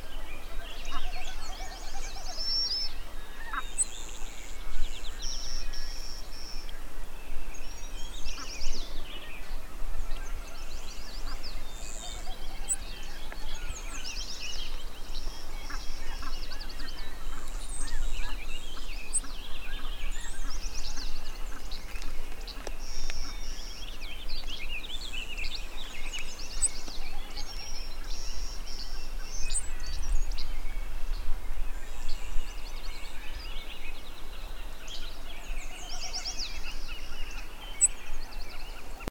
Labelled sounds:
Clay-colored Sparrow (Spizella pallida)
- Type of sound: call